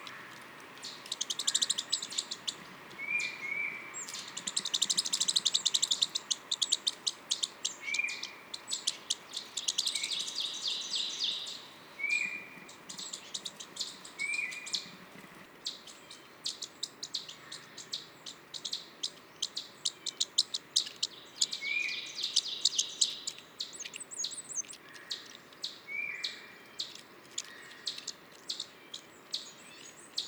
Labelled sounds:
Black-and-white Warbler (Mniotilta varia)